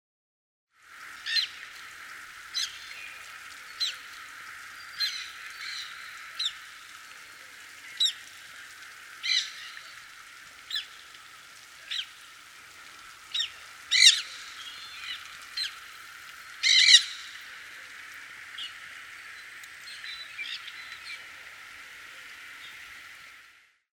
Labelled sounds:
Monk Parakeet (Myiopsitta monachus)
- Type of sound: flight call
- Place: Green Cay Wetlands, Boynton Beach, Florida, United States
- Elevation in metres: 10
- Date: 2014-07-06 11:28
- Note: a few birds flying over marsh